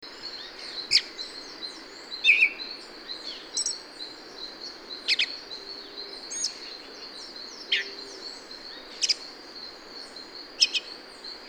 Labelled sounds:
Black-hooded Thrush (Turdus olivater)
- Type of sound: song
- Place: Barinitas, Bolivar, Barinas, Venezuela
- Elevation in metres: 1400
- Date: 2009-02-18 08:00